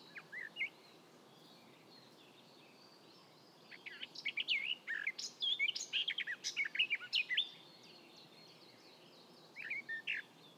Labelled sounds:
Garden Warbler (Sylvia borin)